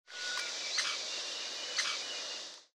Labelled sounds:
Yellow-crowned Woodpecker (Leiopicus mahrattensis)
- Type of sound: call
- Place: Mysore-Ooty Rooad, The Nilgiris County, Tamil Nadu, India
- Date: 2017-04-18 8:30